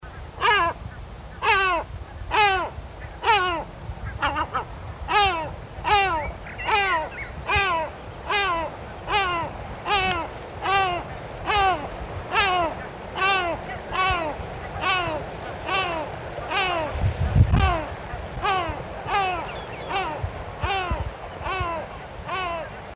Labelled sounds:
Great Black-backed Gull (Larus marinus)
- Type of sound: flight call
- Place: Hallands Väderö, Sweden
- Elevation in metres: 5
- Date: 2010-05-26 21:00